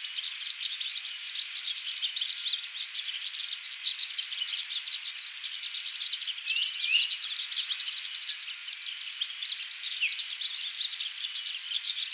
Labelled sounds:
Olive-backed Sunbird (Cinnyris jugularis)
- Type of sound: song